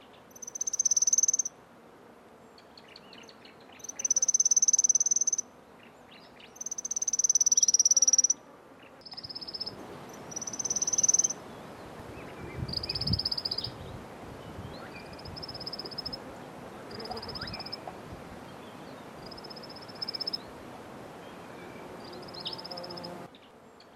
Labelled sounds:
African Firefinch (Lagonosticta rubricata)
- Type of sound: song
- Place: Grahamstown, Western District, Eastern Cape, South Africa
- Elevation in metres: 360
- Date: 2019-01-12 10:30